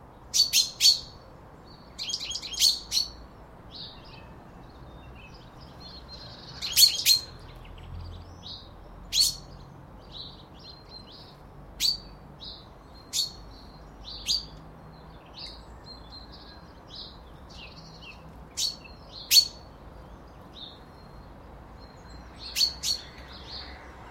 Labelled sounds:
Common Chaffinch (Fringilla coelebs)